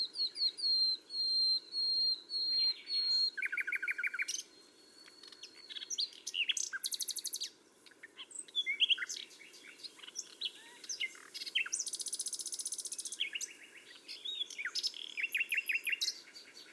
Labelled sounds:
Common Nightingale (Luscinia megarhynchos)
- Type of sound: song
- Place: Arles, Bouches-du-Rhône, Provence-Alpes-Côte d'Azur, France
- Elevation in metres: 0
- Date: 2021-05-19 14:00